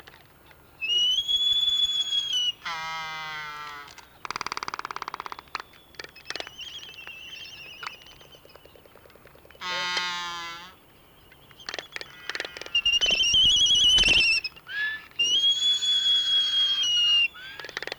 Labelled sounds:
Laysan Albatross (Phoebastria immutabilis)